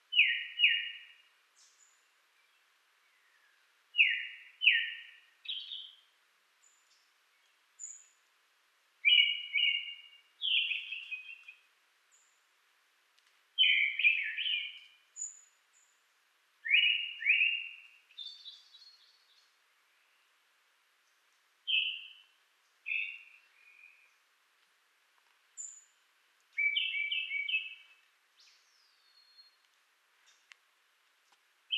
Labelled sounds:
Black Thrush (Turdus infuscatus)
- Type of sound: song